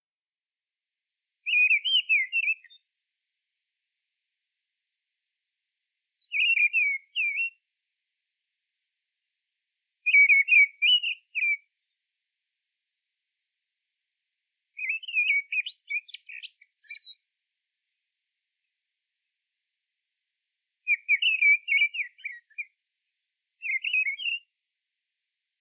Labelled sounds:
Mistle Thrush (Turdus viscivorus)
- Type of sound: song
- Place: Albé, Bas-Rhin, Alsace, France
- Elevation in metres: 400
- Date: 2015-04-10 07:34